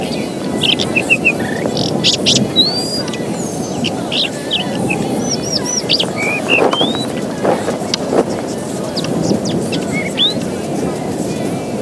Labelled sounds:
Sabota Lark (Calendulauda sabota)
- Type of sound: song
- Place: Neus se Berg Tower area, Kleinbegin, GroblershoopNorthern Cape, South Africa
- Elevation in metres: 1200
- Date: 2018-01-21 10:00